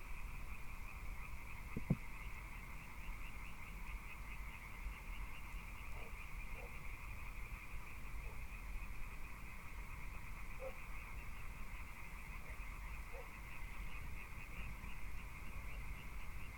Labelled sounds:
Baillon's Crake (Zapornia pusilla)
- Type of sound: song